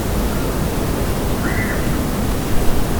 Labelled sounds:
Black-crowned Night Heron (Nycticorax nycticorax)
- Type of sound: call
- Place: Amersfoort, Amersfoort, Utrecht, Netherlands
- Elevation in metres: 10
- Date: 2019-06-29 03:30